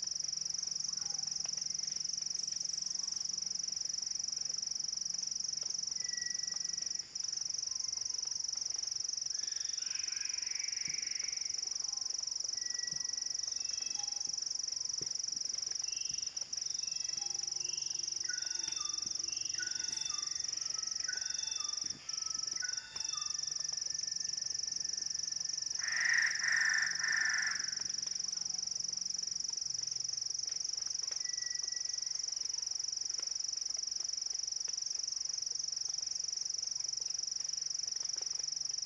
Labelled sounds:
Standardwing (Semioptera wallacii)
- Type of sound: song